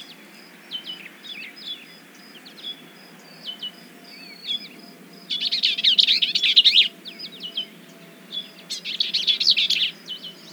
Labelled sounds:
Bell's Vireo (Vireo bellii)
- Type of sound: song